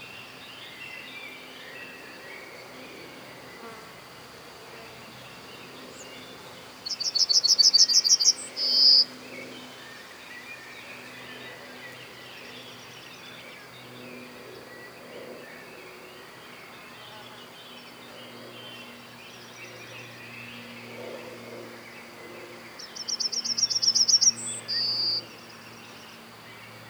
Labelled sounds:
Yellowhammer (Emberiza citrinella)
- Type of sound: song